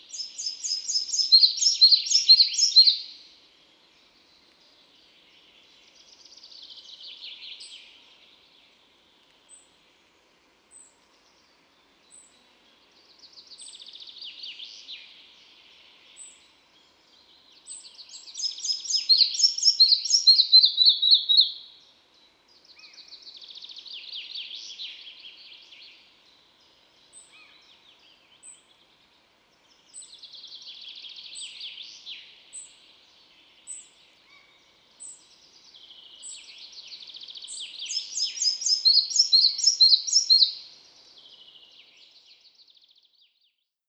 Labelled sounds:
Red-breasted Flycatcher (Ficedula parva)
- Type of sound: song